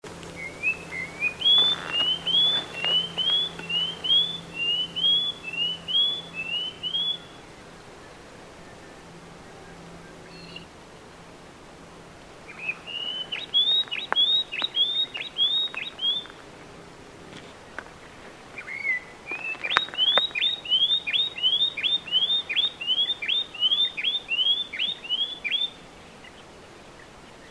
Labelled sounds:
Painted Honeyeater (Grantiella picta)
- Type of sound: song
- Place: Eulo Bore, Queensland, Australia
- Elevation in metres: 190
- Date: 2014-10-04 08:00